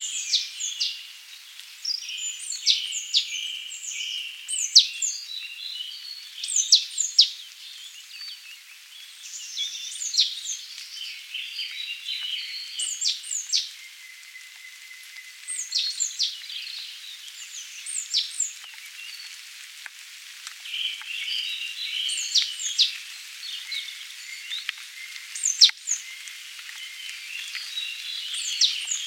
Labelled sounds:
Marsh Tit (Poecile palustris)
- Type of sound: alarm call
- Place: Augsburg, Siebentischwald, south-west Schiessplatzheide, Germany
- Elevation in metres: 500
- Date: 2014-05-15 07:30